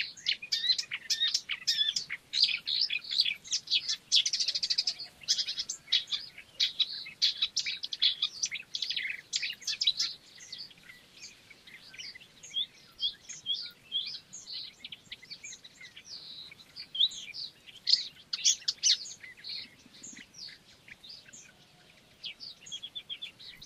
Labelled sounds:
Marsh Warbler (Acrocephalus palustris)
- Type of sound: song